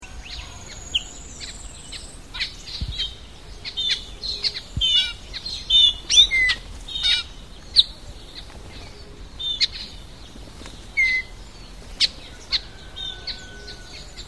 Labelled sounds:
Greyish Baywing (Agelaioides badius)
- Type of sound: call
- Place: Along road down to the Río Khatu; near Inquisivi, La Paz, Bolivia
- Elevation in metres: 2050
- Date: 1993-12-27 6:10